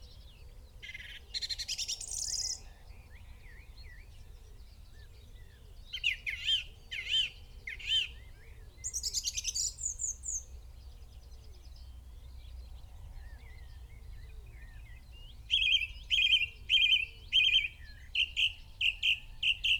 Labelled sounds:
Song Thrush (Turdus philomelos)
- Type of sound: song